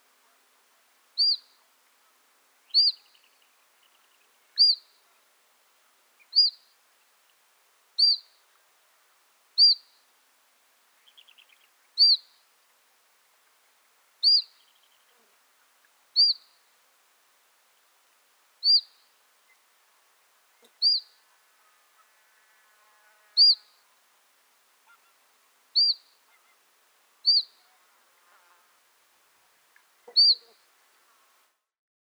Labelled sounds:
Common Chiffchaff (Phylloscopus collybita)
- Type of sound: call